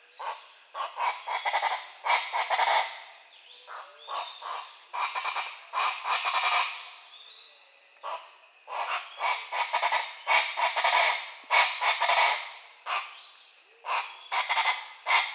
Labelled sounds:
Colombian Chachalaca (Ortalis columbiana)
- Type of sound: song